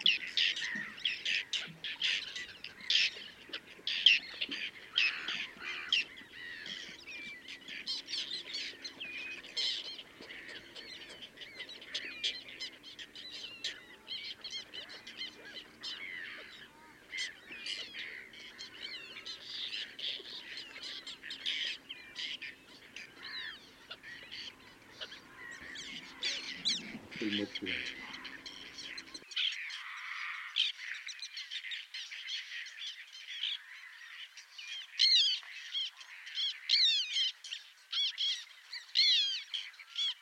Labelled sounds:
Whiskered Tern (Chlidonias hybrida)